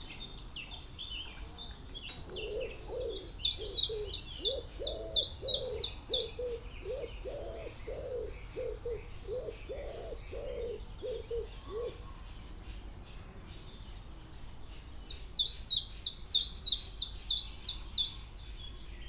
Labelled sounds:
Common Chiffchaff (Phylloscopus collybita)
- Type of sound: song